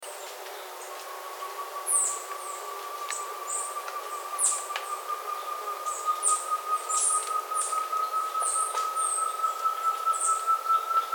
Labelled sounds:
Schwartz's Antthrush (Chamaeza turdina)
- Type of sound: song
- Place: Paso de Choroni, Aragua, Venezuela
- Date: 2006-12-24 07:30
- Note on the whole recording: interval shortened